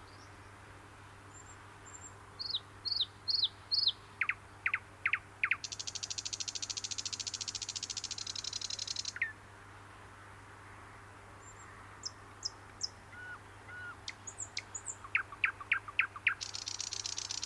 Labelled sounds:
Thrush Nightingale (Luscinia luscinia)
- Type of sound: song